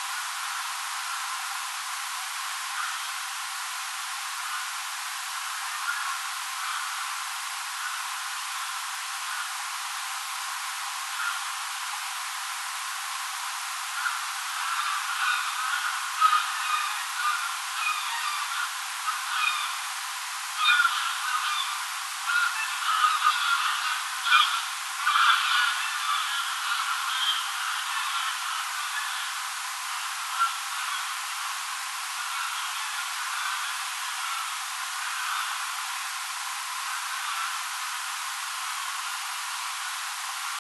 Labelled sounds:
Greylag Goose (Anser anser)
- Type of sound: flight call